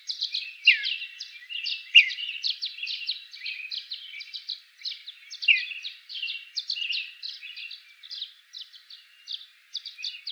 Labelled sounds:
Violet-green Swallow (Tachycineta thalassina)
- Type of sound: song